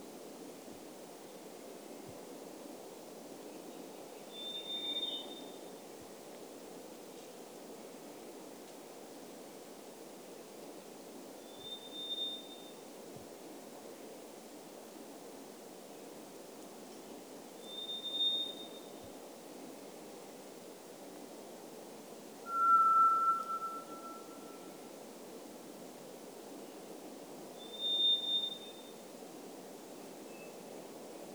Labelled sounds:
White's Thrush (Zoothera aurea)
- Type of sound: song